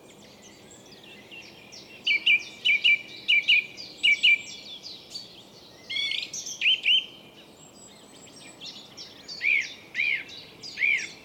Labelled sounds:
Song Thrush (Turdus philomelos)
- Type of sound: song